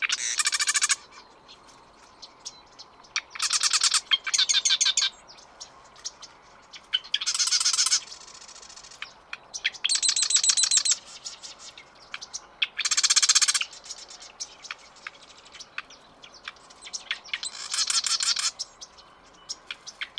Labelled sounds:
Marsh Wren (Cistothorus palustris)